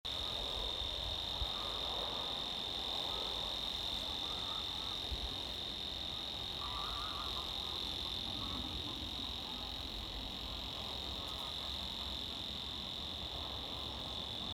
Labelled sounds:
Savi's Warbler (Locustella luscinioides)
- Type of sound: song
- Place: Hjälstaviken, Sweden
- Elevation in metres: 0
- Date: 2022-06-12 21:00